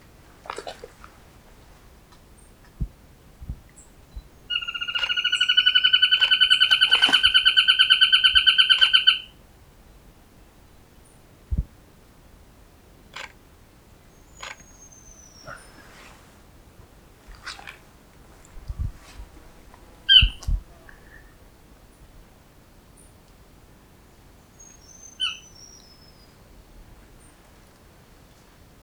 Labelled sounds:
Narino Tapaculo (Scytalopus vicinior)